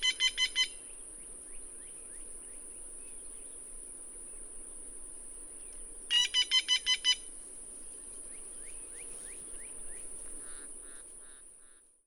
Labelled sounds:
Green Jay (Cyanocorax luxuosus)
- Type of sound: call